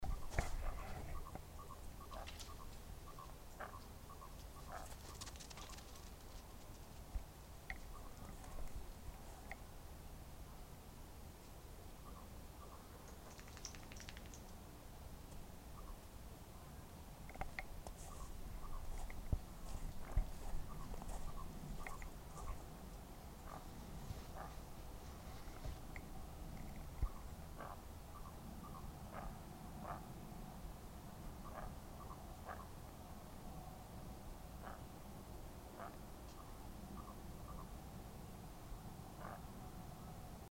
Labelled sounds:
Common Merganser (Mergus merganser)
- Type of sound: call, song
- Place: Ammersee-Ammer River mouth trails, Oberbayern, Bayern, Germany
- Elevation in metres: 550
- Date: 2017-01-27 14:00
- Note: Seen the bird calling, only heard the song. Editing: None Equipment: Olympus WS-822 digital recorder with Audio-technica ATR 6550 shotgun